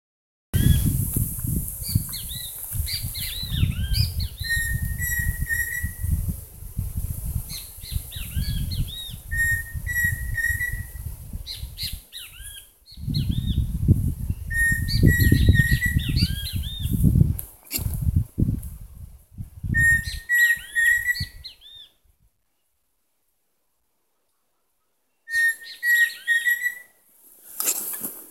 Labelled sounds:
Pheasant Cuckoo (Dromococcyx phasianellus)
- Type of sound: song
- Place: Laurentino, Santa Catarina, Brazil
- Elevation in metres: 574
- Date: 2018-09-16 17:30